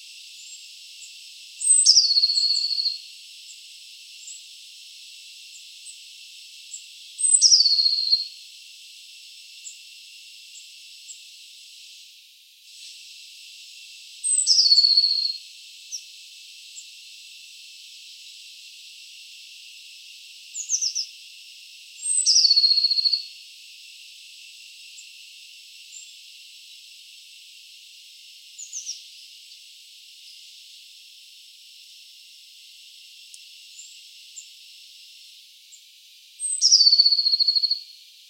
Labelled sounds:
Eurasian Blue Tit (Cyanistes caeruleus)
- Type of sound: song